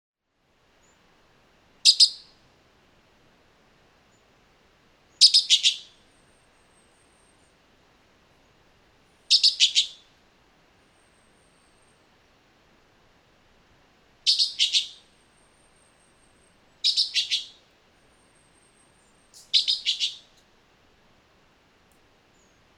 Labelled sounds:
Yellow-billed Blue Magpie (Urocissa flavirostris)
- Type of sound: call
- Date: 2019-07-06 6:02